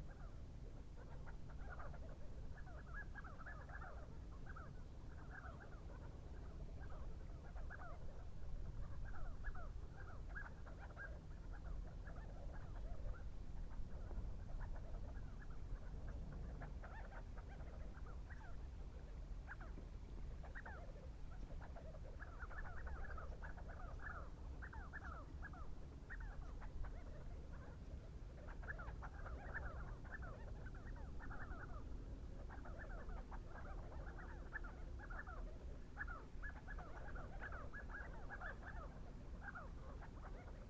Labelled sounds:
Spotted Sandgrouse (Pterocles senegallus)
- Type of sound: call